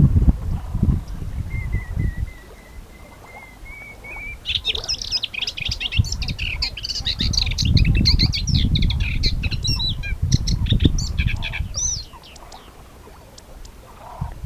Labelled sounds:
Moustached Warbler (Acrocephalus melanopogon)
- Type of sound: song